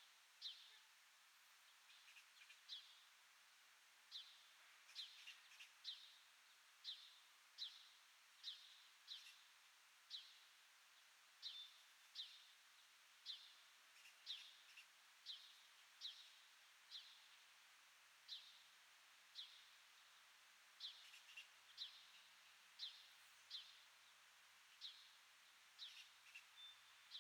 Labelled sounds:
House Sparrow (Passer domesticus)